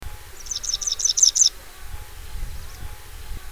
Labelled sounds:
Greater Yellow Finch (Sicalis auriventris)
- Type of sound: song
- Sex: male
- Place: Cerro Curamalal (Serranías de Ventania), Pdo. Saavedra, Pcia. Buenos Aires, Argentina
- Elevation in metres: 950
- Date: 2015-11-30 09:00
- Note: Sicalis holmbergi: Fig2Ad BLL 483-04. Song (intro) in response to playback. Lopez-Lanus (2017) A new species of Yellow-Finch (Thraupidae: Sicalis) from